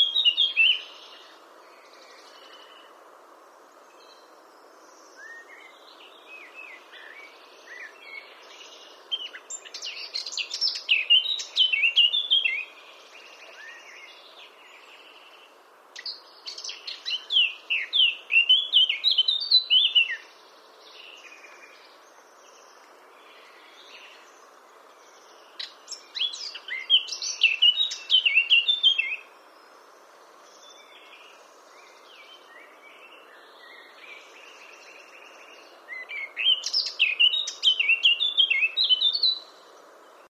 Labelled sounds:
Eurasian Blackcap (Sylvia atricapilla)
- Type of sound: song